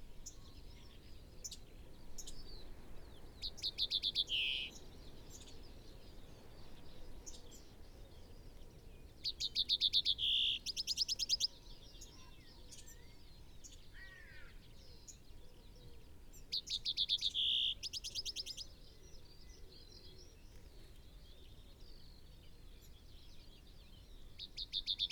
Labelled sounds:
Common Linnet (Linaria cannabina)
- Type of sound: song